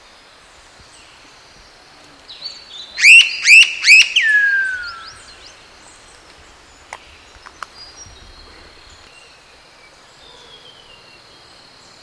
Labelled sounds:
Piping Crow (Corvus typicus)
- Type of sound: call